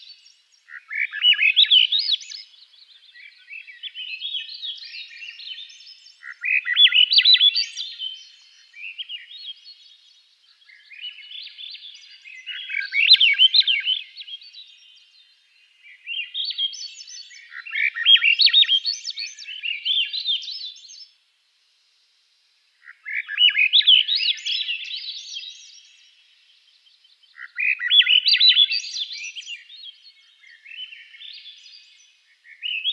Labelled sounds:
Swainson's Thrush (Catharus ustulatus)
- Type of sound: song